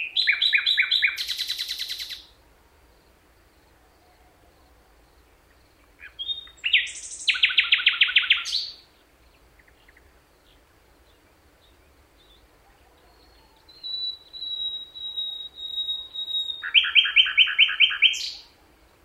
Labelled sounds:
Common Nightingale (Luscinia megarhynchos)
- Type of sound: song